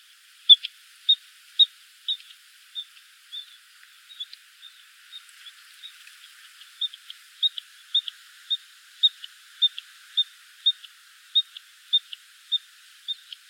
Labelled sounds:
Bluethroat (Luscinia svecica)
- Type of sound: alarm call